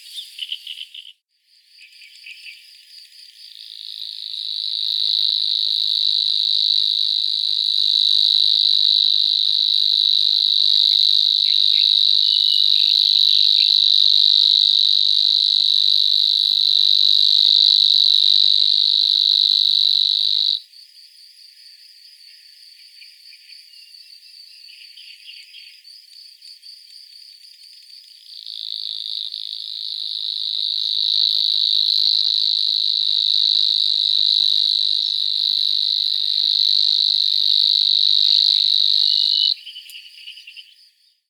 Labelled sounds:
Savi's Warbler (Locustella luscinioides)
- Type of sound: song